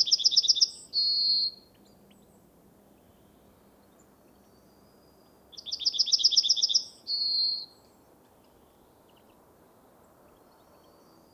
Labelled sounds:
Yellowhammer (Emberiza citrinella)
- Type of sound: song